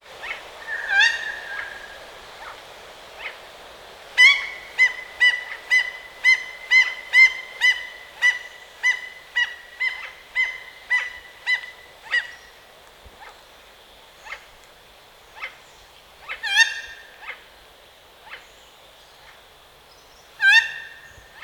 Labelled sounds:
Noisy Friarbird (Philemon corniculatus)
- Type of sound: begging call, call
- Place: Curramore, Sunshine Coast Regional, Queensland, Australia
- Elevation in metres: 500
- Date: 2016-12-19 07:30
- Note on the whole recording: Adult with begging juvenile. Longer sequence of begging juvenile available